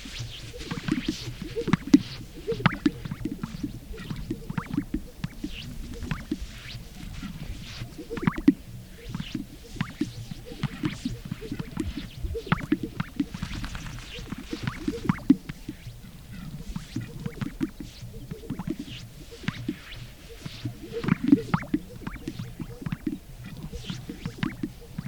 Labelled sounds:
Sage Grouse (Centrocercus urophasianus)
- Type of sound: song